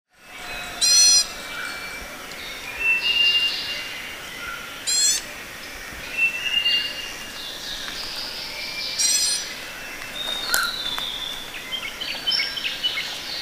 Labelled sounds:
Grey-backed Camaroptera (Camaroptera brevicaudata)
- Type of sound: call
- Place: KEEP Bandas, Kakamega Forest, Kenya
- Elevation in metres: 1625
- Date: 2012-02-28 7:00